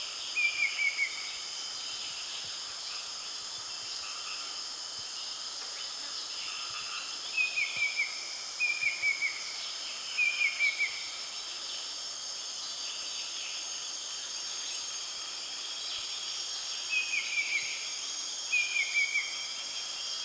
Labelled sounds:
Banded Bay Cuckoo (Cacomantis sonneratii)
- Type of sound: song
- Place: Taman Negara: Merapoh entrance road, Pahang, Malaysia
- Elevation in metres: 180
- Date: 2023-04-05 09:00